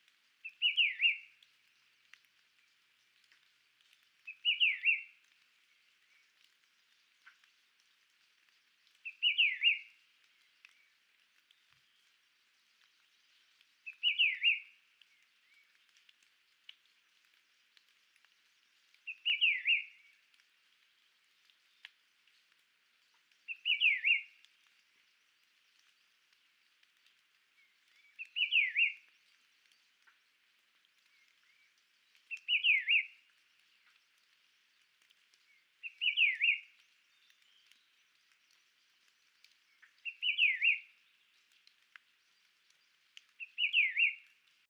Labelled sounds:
Elliot's Laughingthrush (Trochalopteron elliotii)
- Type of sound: call